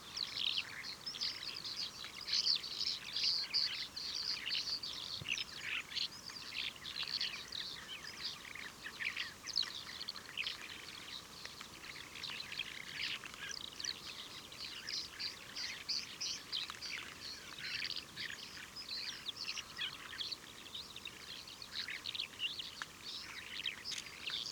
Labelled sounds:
Calandra Lark (Melanocorypha calandra)
- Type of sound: flight call
- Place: Arrondissement d'Arles (near Saint-Martin-de-Crau), Bouches-du-Rhone, Provence-Alpes-Côte d'Azur, France
- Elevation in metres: 20
- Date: 2022-11-13 09:00